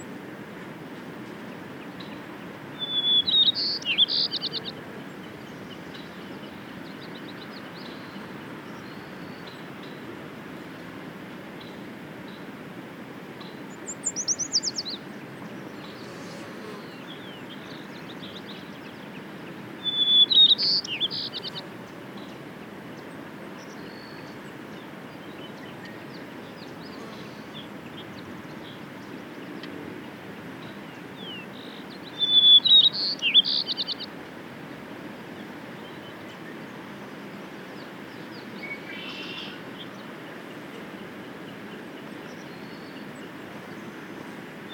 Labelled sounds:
White-crowned Sparrow (Zonotrichia leucophrys)
- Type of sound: song